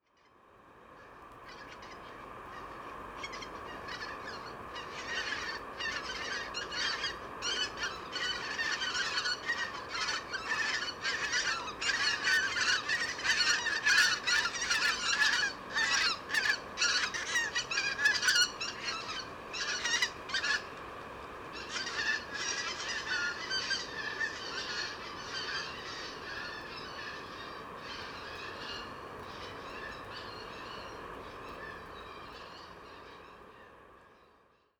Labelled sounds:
Greater White-fronted Goose (Anser albifrons)
- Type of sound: nocturnal flight call
- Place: Bodegraven, Bodegraven-Reeuwijk, Zuid-Holland, Netherlands
- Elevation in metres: 0
- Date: 2022-10-22 19:24